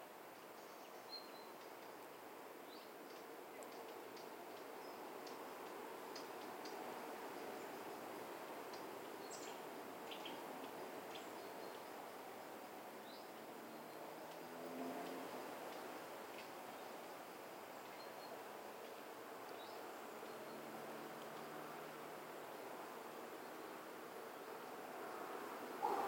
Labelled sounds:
Fieldfare (Turdus pilaris)